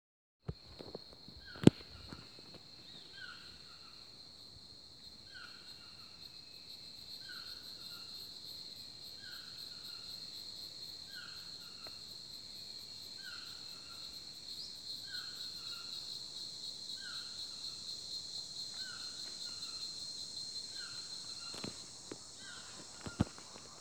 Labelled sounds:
Yellow-throated Toucan (Ramphastos ambiguus)
- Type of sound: song
- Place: El Paujil ProAves reserve, Colombia
- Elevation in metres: 240
- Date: 2016-07-23 08:00